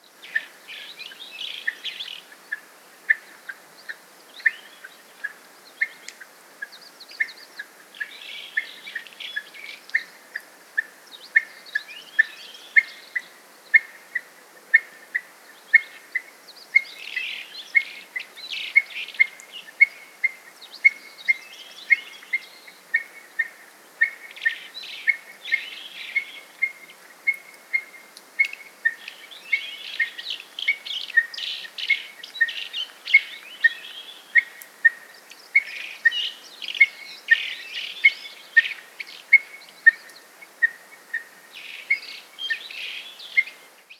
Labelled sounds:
Himalayan Monal (Lophophorus impejanus)
- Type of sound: call
- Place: near Ghopte, Bagmati, Central Region, Nepal
- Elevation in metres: 3400
- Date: 2015-03-15 08:30